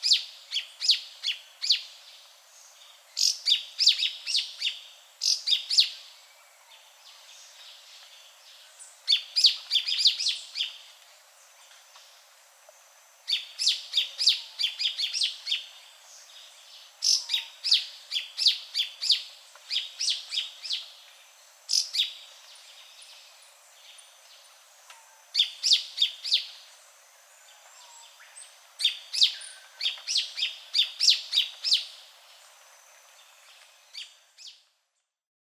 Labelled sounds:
Yellow-green Grosbeak (Caryothraustes canadensis)
- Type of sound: call